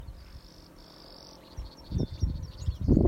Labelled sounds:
Brewer's Sparrow (Spizella breweri)
- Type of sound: song
- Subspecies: breweri
- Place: Rio Mesa Banding Station, United States
- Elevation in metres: 1300
- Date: 2018-04-30 11:00